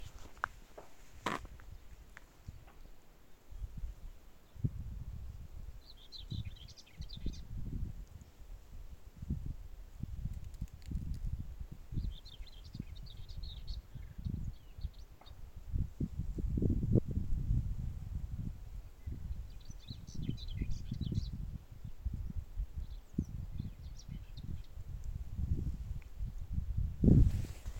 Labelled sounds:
Common Whitethroat (Curruca communis)
- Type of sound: song
- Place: Toro, Provincia di Campobasso, Molise, Italy
- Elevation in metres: 500
- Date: 2023-04-11 11:00